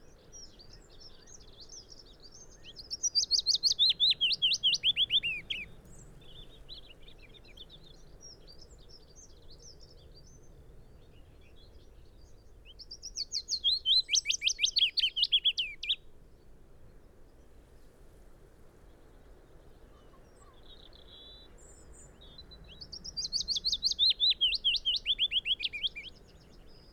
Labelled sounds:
Willow Warbler (Phylloscopus trochilus)
- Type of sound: song
- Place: Ryedale District (near West Lutton), North Yorkshire, England, United Kingdom
- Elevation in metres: 100
- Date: 2015-05-19 06:45